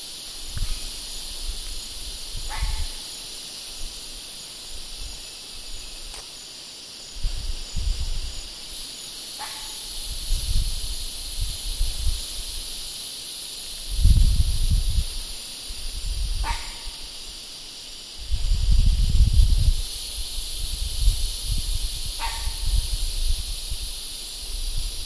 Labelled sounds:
Halmahera Paradise-crow (Lycocorax pyrrhopterus)
- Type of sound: call
- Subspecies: morotensis
- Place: East Morotai, Morotai Island, North Maluku, Indonesia
- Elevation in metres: 600
- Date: 2014-07-01 14:55
- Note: Presumed contact call. In primary forest